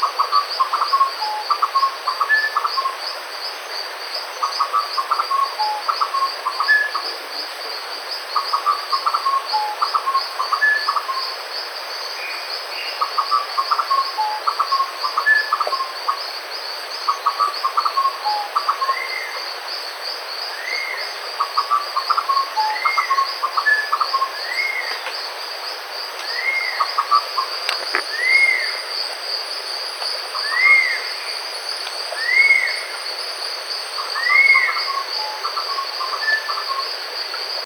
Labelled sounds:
Song Wren (Cyphorhinus phaeocephalus)
- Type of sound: song